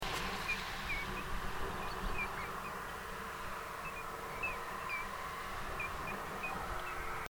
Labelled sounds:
European Golden Plover (Pluvialis apricaria)
- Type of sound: call
- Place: Fields near Dratów Lake (pola koło jeziora Dratów), Poland
- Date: 2010-05-03 9:00
- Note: call from the ground and in the flight after takeoff